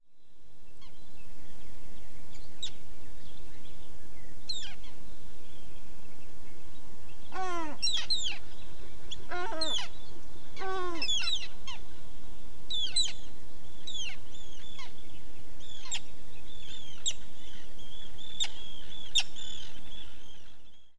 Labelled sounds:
Great Black-backed Gull (Larus marinus)
- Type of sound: call, flight call
- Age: adult
- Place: Hällögern; Västerbotten, Sweden
- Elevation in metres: 0
- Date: 2022-07-17 02:30